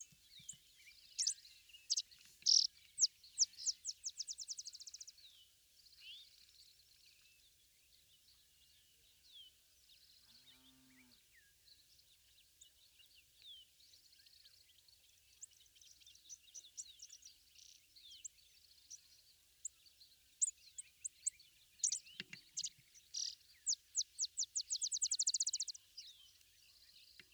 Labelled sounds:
Botteri's Sparrow (Peucaea botterii)
- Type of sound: song
- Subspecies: botterii
- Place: San Pablo Etla, San Pablo Etla, Oaxaca, Mexico
- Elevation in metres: 1700
- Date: 2021-04-20 09:00